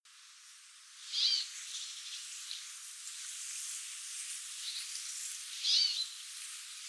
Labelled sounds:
Brambling (Fringilla montifringilla)
- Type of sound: call
- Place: Westbroek, De Bilt, Utrecht, Netherlands
- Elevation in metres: 0
- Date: 2015-10-26 14:38